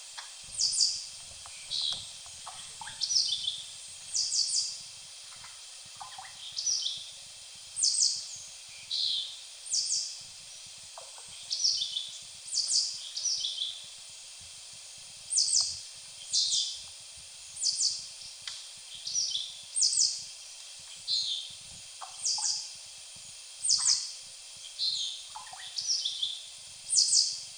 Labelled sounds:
Yellow-throated Euphonia (Euphonia hirundinacea)
- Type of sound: song